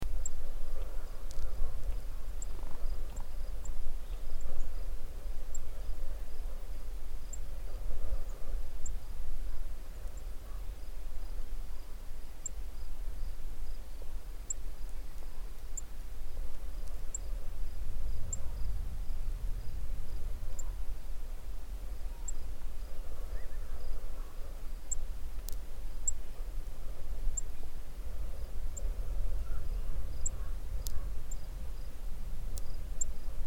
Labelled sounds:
Black-throated Sparrow (Amphispiza bilineata)
- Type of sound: call
- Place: BLM Rd 4742, Disappointment Valley, San Miguel County, Colorado, United States
- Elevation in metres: 1900
- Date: 2014-05-25 12:45